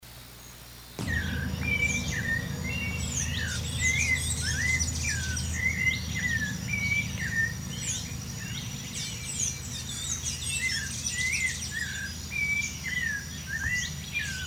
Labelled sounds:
Dagua Thrush (Turdus daguae)
- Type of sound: song
- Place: Esmeraldas: 11 km WSW Same, Ecuador
- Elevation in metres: 60
- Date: 2012-02-11
- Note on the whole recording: Semi-humid shrubbery